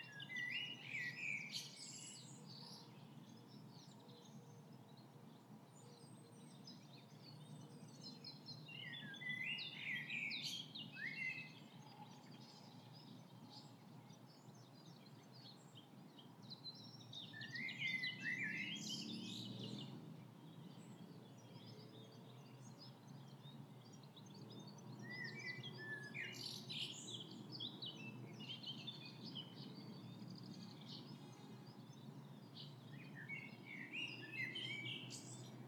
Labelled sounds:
Common Blackbird (Turdus merula)
- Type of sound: song